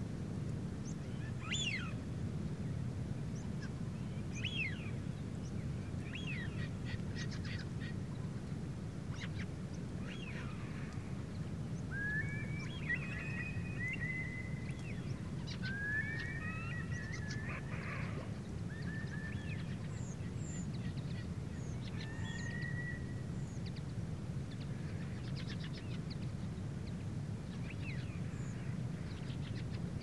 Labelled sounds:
Fieldfare (Turdus pilaris)
- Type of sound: flight call